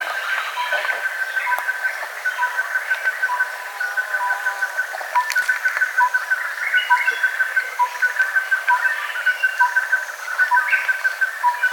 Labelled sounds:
Red-rumped Tinkerbird (Pogoniulus atroflavus)
- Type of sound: call, song
- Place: Ajebandele, Ijebu East, Ogun State, Nigeria
- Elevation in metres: 80
- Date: 2018-02-01 11:30
- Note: "duet" of Yellow-throated (faster and higher pitched) and Red-rumped Tinkerbird (slower and lower pitched), nice for comparison